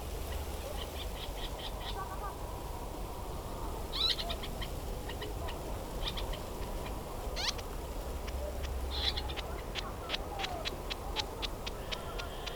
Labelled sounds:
Scissor-tailed Kite (Chelictinia riocourii)